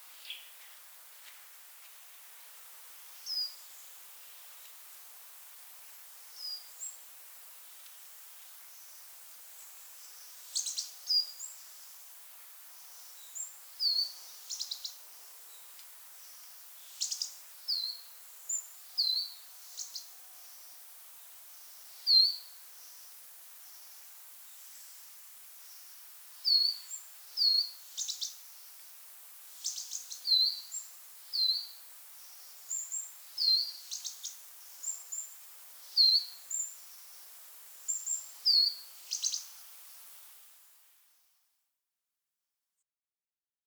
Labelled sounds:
Coal Tit (Periparus ater)